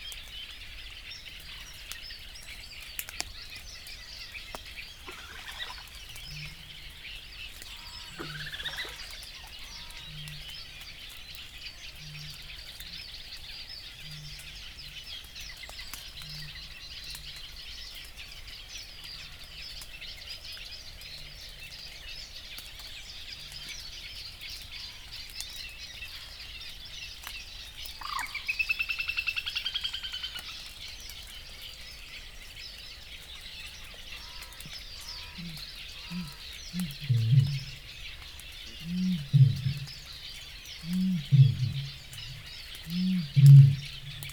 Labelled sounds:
Eurasian Bittern (Botaurus stellaris)
- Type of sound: song